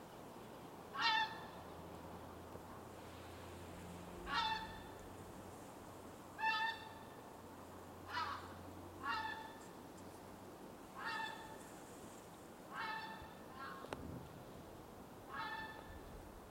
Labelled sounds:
Greater White-fronted Goose (Anser albifrons)
- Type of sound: call, flight call, nocturnal flight call
- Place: Filey, North Yorkshire, United Kingdom
- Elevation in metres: 50
- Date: 2020-11-18 20:21